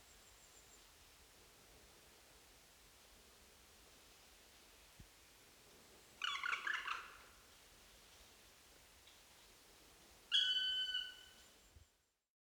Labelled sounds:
Black Woodpecker (Dryocopus martius)